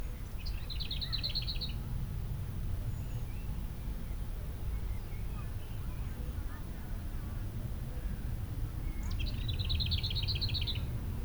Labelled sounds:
Lesser Whitethroat (Curruca curruca)
- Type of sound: song
- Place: Trento, Provincia di Trento, Trentino-Alto Adige, Italy
- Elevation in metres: 1600
- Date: 2017-05-14 12:30